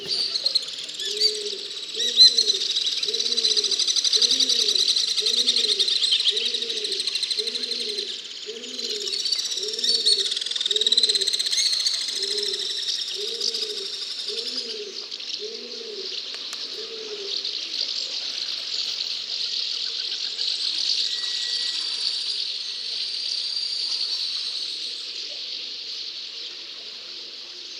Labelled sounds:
Alpine Swift (Tachymarptis melba)
- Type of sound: begging call, call, flight call
- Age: adult, nestling
- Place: Monfragüe (near Torrejón el Rubio), Cáceres, Extremadura, Spain
- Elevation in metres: 260
- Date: 2023-06-06 07:00